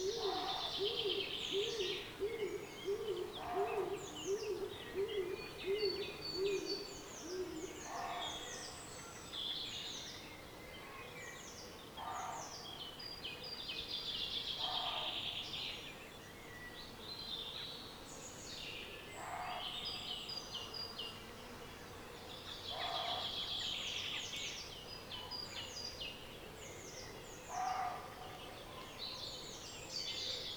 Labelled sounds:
Stock Dove (Columba oenas)
- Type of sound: song